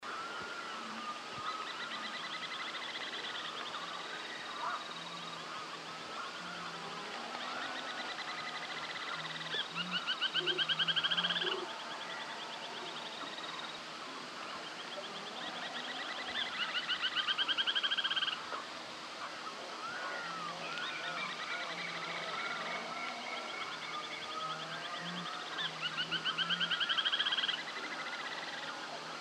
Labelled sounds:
Cinereous-breasted Spinetail (Synallaxis hypospodia)
- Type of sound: call, song
- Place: Rio Três Irmãos, Barão de Melgaço, Mato Grosso, Brazil
- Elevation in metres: 110
- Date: 2007-07-13 5:50
- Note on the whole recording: DCB 581-12, calls from 3:50 until the end